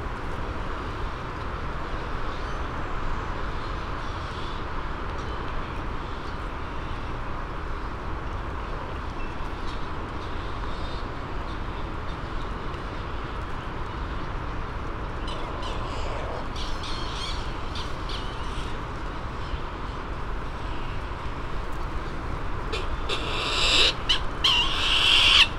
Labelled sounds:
Bonin Petrel (Pterodroma hypoleuca)